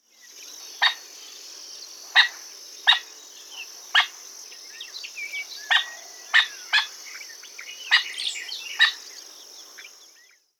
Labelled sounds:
Spotless Crake (Zapornia tabuensis)
- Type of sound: call
- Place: Pitt Town Lagoon, New South Wales, Australia
- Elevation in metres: 0
- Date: 2017-10-11 09:00